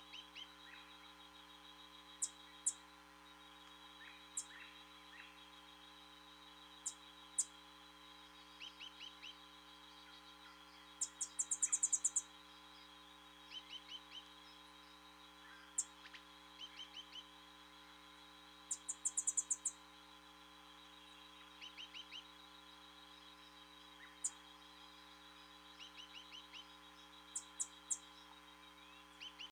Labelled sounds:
Rufous-headed Tanager (Hemithraupis ruficapilla)
- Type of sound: call